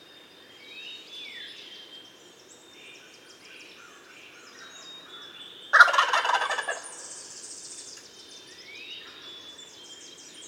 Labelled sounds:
Wild Turkey (Meleagris gallopavo)
- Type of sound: song